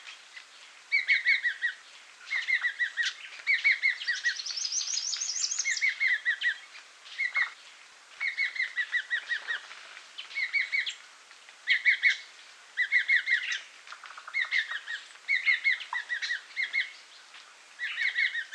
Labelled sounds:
Rufous-margined Antwren (Herpsilochmus rufimarginatus)
- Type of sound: call